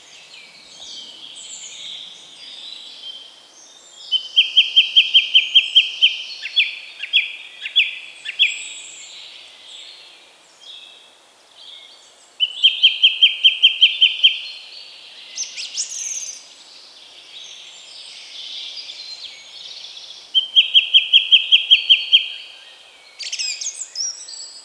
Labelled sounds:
Song Thrush (Turdus philomelos)